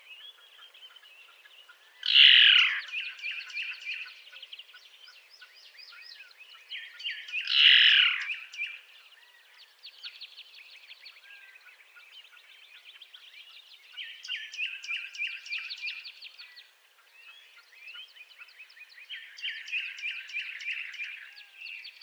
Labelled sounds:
Phainopepla (Phainopepla nitens)
- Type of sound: call